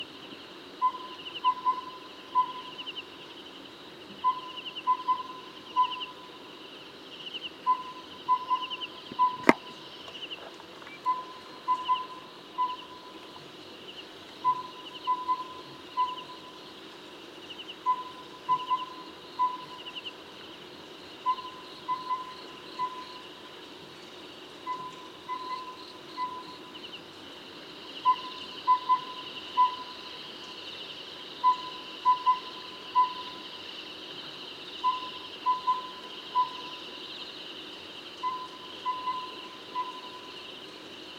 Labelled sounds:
Collared Owlet (Taenioptynx brodiei)
- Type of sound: song
- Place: Meishan, Taiwan
- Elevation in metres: 850
- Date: 2021-03-19 05:30